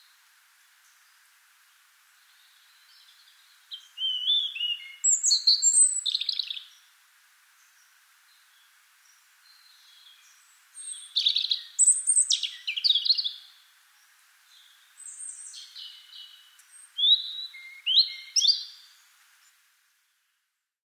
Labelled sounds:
European Robin (Erithacus rubecula)
- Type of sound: song